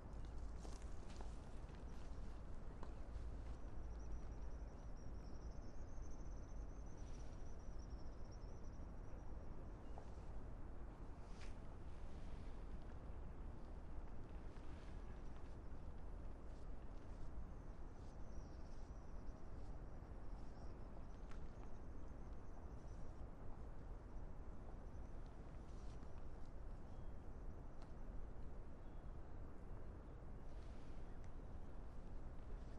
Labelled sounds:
Andean Swift (Aeronautes andecolus)
- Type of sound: call